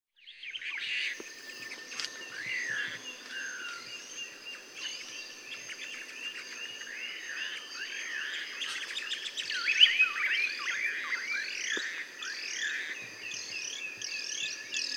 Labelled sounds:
Retz's Helmetshrike (Prionops retzii)